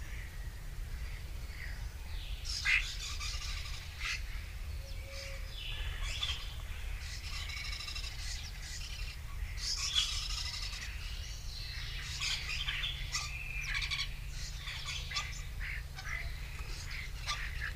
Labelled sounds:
Spotless Starling (Sturnus unicolor)